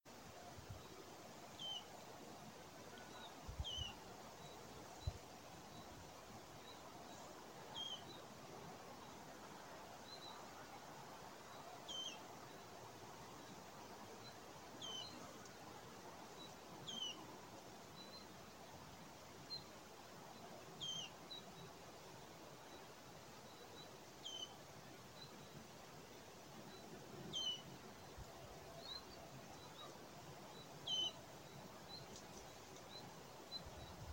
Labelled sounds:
Wood Warbler (Phylloscopus sibilatrix)
- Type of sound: alarm call
- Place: Kupina, Općina Oprisavci, Brodsko-posavska županija, Croatia
- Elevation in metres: 80
- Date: 2021-08-26 10:00
- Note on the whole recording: feeding on Salix alba tree; numerous here on migration from cca. mid August to mid September in woodlands and gardens